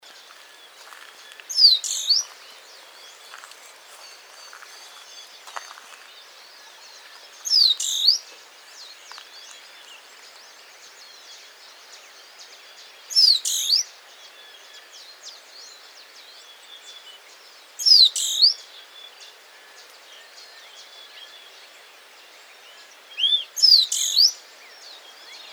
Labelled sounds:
Bolivian Brushfinch (Atlapetes rufinucha)
- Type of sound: song
- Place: Corani Aquaduct Road, Cochabamba, Bolivia
- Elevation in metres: 2600
- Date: 2013-09-16 06:30
- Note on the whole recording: Natural dawn song from a bird with a very fast song perched about 2-4m up in trees around edge of clearing that was recently burned in temperate humid habitat